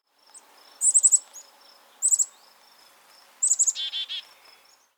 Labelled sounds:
Black-capped Chickadee (Poecile atricapillus)
- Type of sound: song
- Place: Sylvan Dale Guest Ranch, Larimer County, Colorado, United States
- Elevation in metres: 1600
- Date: 2016-07-08 10:47